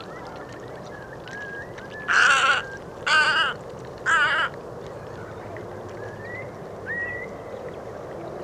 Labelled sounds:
Little Egret (Egretta garzetta)
- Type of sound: flight call, bird taking off
- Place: Arrondissement d'Abbeville (near Fort-Mahon-Plage), Somme, Hauts-de-France, France
- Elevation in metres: 10
- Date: 2023-02-04 14:00